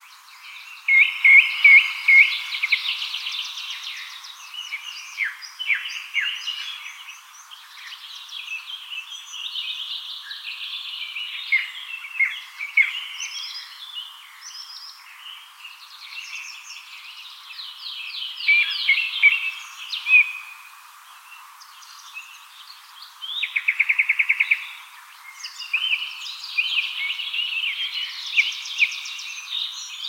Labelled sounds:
Song Thrush (Turdus philomelos)
- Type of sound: song
- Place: Siebentischwald, Augsburg, Bavarian Swabia, Bavaria, Germany
- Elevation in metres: 500
- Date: 2014-06-02 10:00